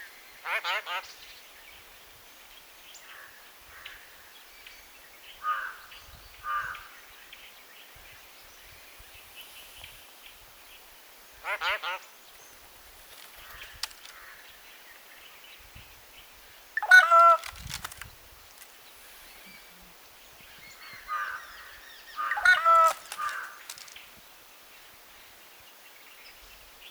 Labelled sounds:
Rufous Treepie (Dendrocitta vagabunda)
- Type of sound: call
- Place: Ranthambhore National Park, Rajasthan, India
- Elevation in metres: 300
- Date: 2018-01-18 07:30
- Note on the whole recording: Two different calls from the same bird, about 3 meters away sitting on branch of small tree. The first set of calls was when the bird was alone. The second set of calls occurred after another Rufous Treepie flew in and sat near the calling bird